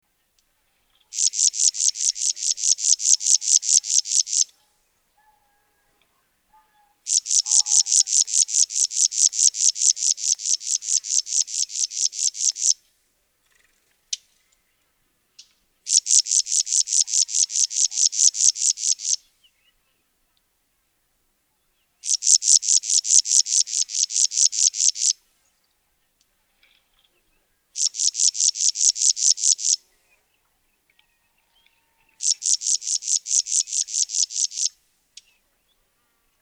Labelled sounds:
Pale Prinia (Prinia somalica)
- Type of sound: song
- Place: Negele - Filtu Road, 32 km east of Negele, Ethiopia
- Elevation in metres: 1200
- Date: 2015-01-04 10:50
- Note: songs from a bird perched fairly high in a large bush, at the edge of a small agricultural area in grazed thornscrub